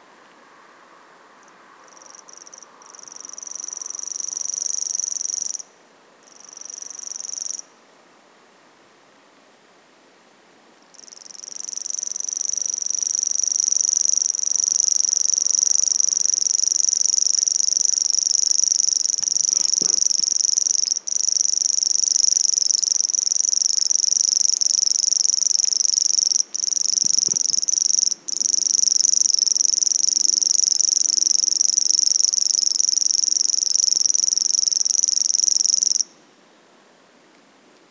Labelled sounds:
Common Grasshopper Warbler (Locustella naevia)
- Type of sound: song